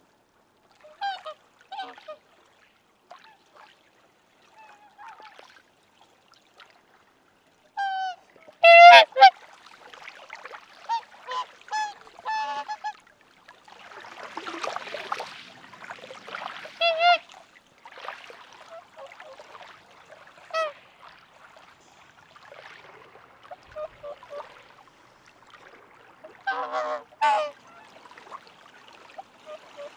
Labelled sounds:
Whooper Swan (Cygnus cygnus)
- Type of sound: call